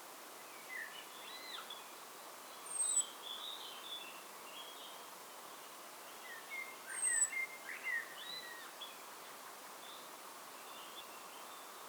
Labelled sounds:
European Robin (Erithacus rubecula)
- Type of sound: call